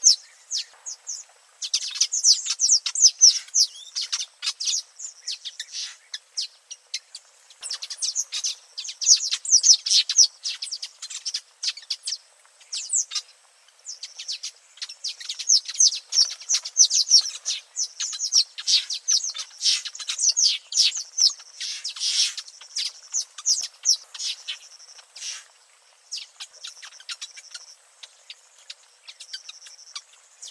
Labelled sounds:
Black-headed Weaver (Ploceus melanocephalus)